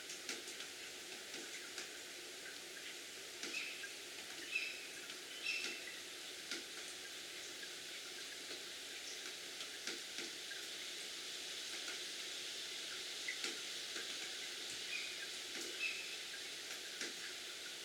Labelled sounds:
Tawny Owl (Strix aluco)
- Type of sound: call